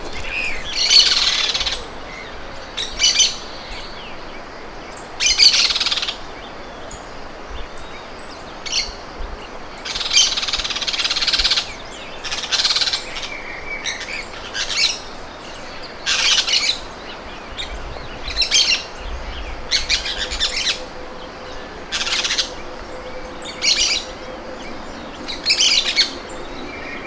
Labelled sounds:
Yellow-chevroned Parakeet (Brotogeris chiriri)
- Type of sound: call
- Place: Campos do Jordão, São Paulo, Brazil
- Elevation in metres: 1400
- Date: 2016-12-31 07:00